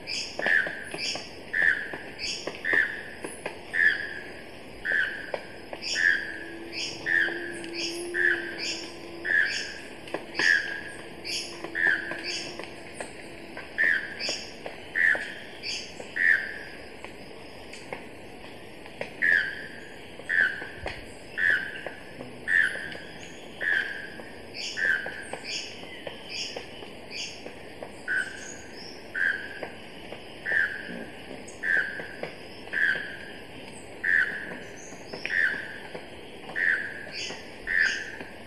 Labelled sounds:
Choco Toucan (Ramphastos brevis)
- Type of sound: song